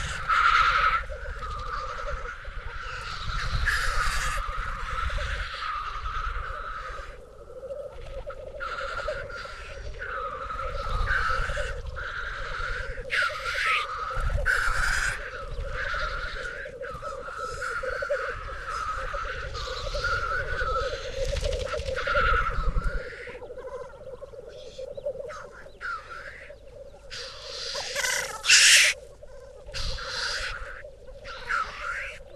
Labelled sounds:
Black Grouse (Lyrurus tetrix)